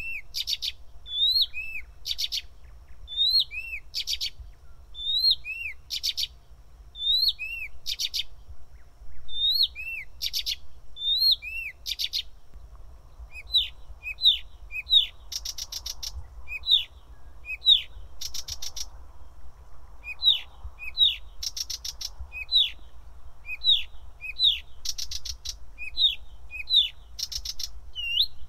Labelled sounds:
Blyth's Reed Warbler (Acrocephalus dumetorum)